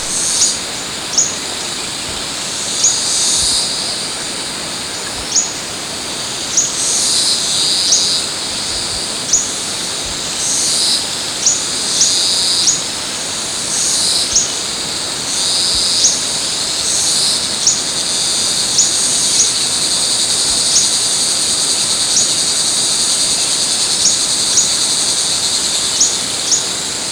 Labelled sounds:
Fork-tailed Sunbird (Aethopyga christinae)
- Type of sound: song
- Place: Hong Kong, Tai Po Kau, New Territories, China
- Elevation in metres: 160
- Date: 1991-04-09